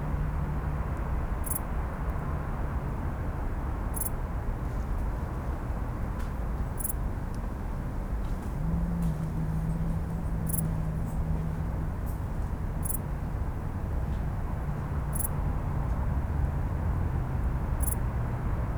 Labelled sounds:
Dark Bush-cricket (Pholidoptera griseoaptera)
- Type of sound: calling song